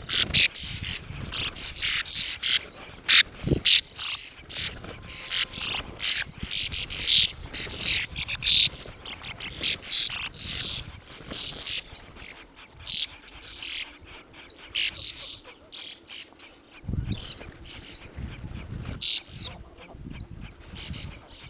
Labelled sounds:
Sand Martin (Riparia riparia)
- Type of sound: flight call